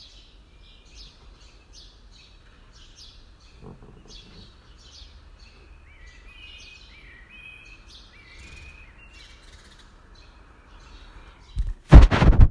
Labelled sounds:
Common Blackbird (Turdus merula)
- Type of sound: song